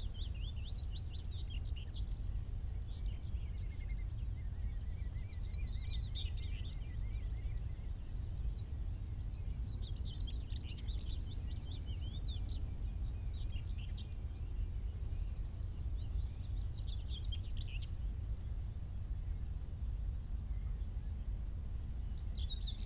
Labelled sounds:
Common Whitethroat (Curruca communis)